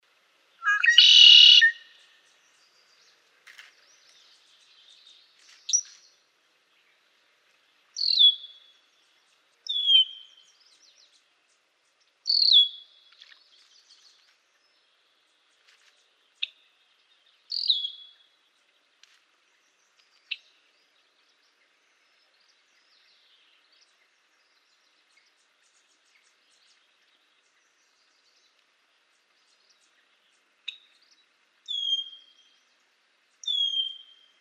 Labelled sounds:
Red-winged Blackbird (Agelaius phoeniceus)
- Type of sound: call, song
- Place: San Bernardino National Wildlife Refuge, Cochise County, Arizona, United States
- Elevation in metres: 1100
- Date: 2015-05-17 06:45